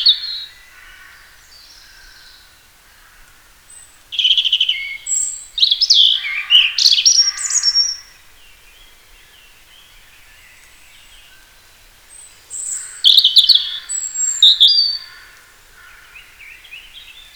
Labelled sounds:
European Robin (Erithacus rubecula)
- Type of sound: song